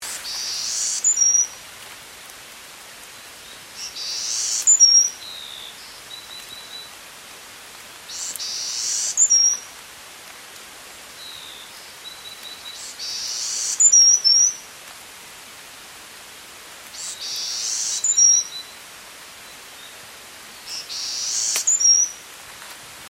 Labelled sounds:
Bewick's Wren (Thryomanes bewickii)
- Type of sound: song
- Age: adult
- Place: Bill Williams River National Wildlife Refuge, Mohave County, Arizona, United States
- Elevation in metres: 180
- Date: 2021-03-19 10:00
- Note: Slightly aberrant song by bird in tamarisk/arrowweed scrub about 10m away